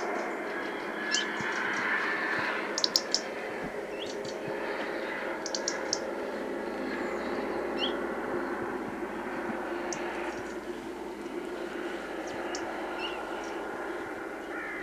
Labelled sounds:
Willow Warbler (Phylloscopus trochilus)
- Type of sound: call